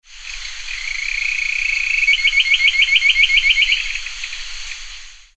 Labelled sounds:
Planalto Tyrannulet (Phyllomyias fasciatus)
- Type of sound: song
- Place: PN Itatiaia-Hotel Simon, Rio de Janeiro, Brazil
- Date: 2004-02-19